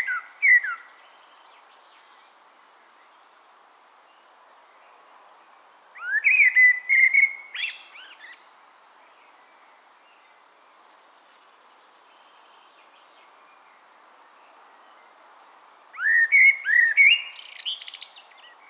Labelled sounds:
Common Blackbird (Turdus merula)
- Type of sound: song